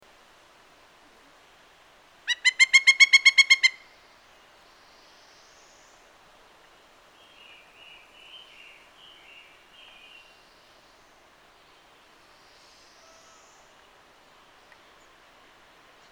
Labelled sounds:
Pileated Woodpecker (Dryocopus pileatus)
- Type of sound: call
- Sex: male
- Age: adult
- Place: Lowell Park, Dixon, Lee County, Illinois, United States
- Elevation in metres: 240
- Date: 2020-06-02 09:17
- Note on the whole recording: There are two calls in this recording (the second is at 0:44); the silence in between has been preserved